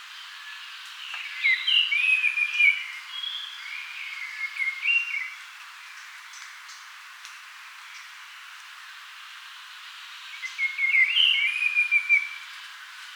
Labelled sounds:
Dapple-throat (Arcanator orostruthus)
- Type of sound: song